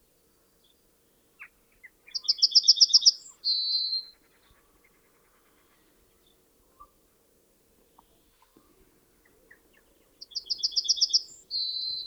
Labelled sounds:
Yellowhammer (Emberiza citrinella)
- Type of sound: song